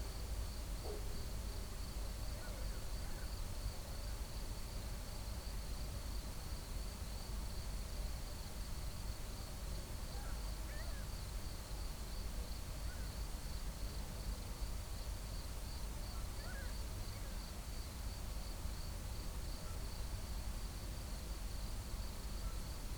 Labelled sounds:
Mediterranean Gull (Ichthyaetus melanocephalus)
- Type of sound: nocturnal flight call
- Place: Lasseubetat, Pyrénées-Atlantiques, Nouvelle-Aquitaine, France
- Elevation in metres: 300
- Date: 2021-06-11 00:30
- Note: 2 individuals calling in the night